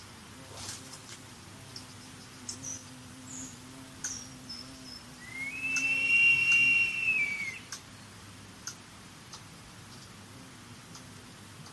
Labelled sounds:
European Honey Buzzard (Pernis apivorus)
- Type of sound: call